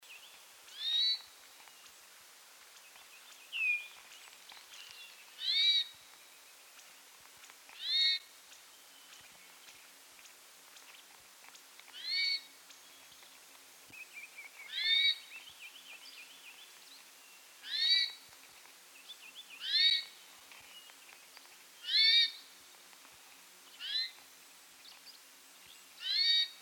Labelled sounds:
Hermit Thrush (Catharus guttatus)
- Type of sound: call, song
- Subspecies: polionotus
- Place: Clark Mountain, San Bernardino, California, United States
- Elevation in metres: 2200
- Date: 1995-05-27
- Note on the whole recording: nasal, chup, and clear whistle calls, then interval shortened at 0:36; not clear if same bird as next two segments, of song, recorded in the "early afternoon"; known to breed at this location